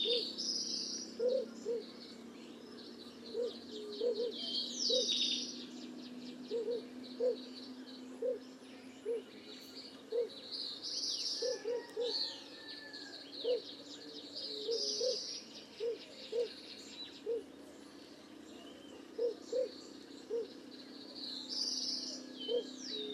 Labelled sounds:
Russet-crowned Motmot (Momotus mexicanus)